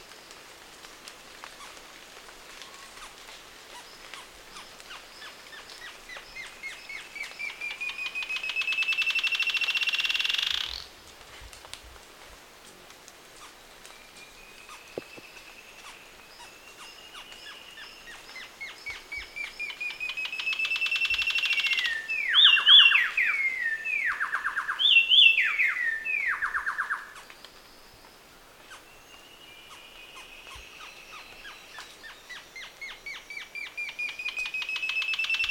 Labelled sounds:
Blue-necked Jacamar (Galbula cyanicollis)
- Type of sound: song